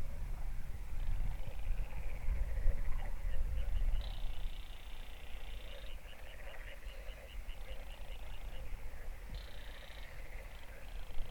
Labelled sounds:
Baillon's Crake (Zapornia pusilla)
- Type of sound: song